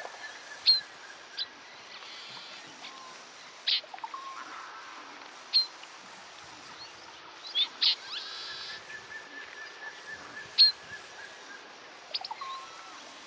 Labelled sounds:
Red-breasted Blackbird (Leistes militaris)